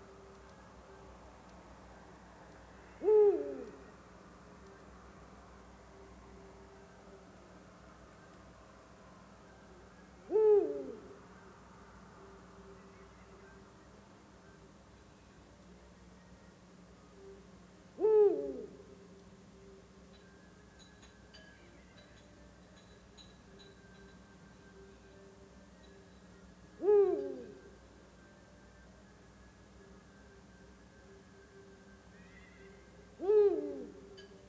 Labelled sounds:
Eurasian Eagle-Owl (Bubo bubo)
- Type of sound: song